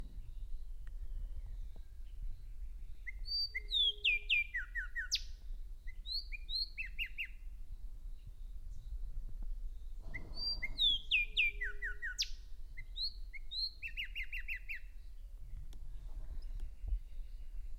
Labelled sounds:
Banded Wren (Thryophilus pleurostictus)
- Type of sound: song
- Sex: female, male
- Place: Santa Rosa National Park, Guanacaste, Costa Rica
- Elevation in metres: 300
- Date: 2005-04-27
- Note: Recorded from colour-banded male YYBB and unbanded female in response to playback. Male sings first then female. Original .wav file available (Fig 1i)